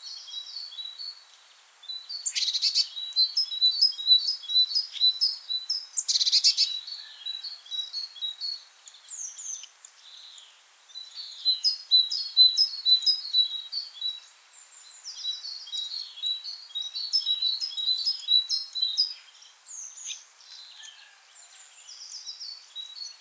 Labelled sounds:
Great Tit (Parus major)